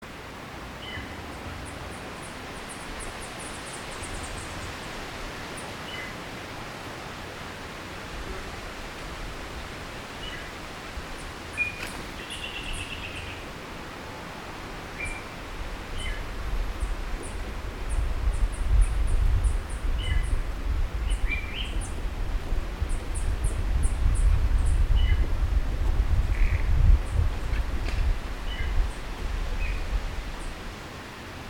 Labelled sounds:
Black-crowned Tanager (Phaenicophilus palmarum)
- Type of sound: call, song
- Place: Puerto Plata, Dominican Republic
- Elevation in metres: 60
- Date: 2015-01-24 11:00